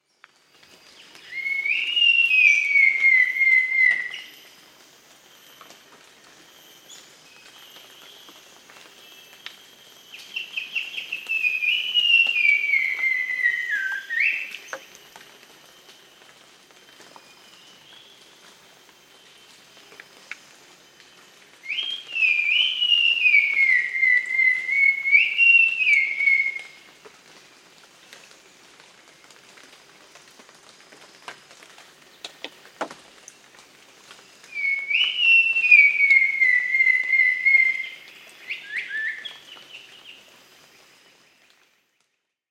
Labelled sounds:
Rufous-crowned Babbler (Malacopteron magnum)
- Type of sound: song
- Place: near Nepenthes Camp, Maliau Basin, Sabah, Malaysia
- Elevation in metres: 1000
- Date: 2015-07-27 08:00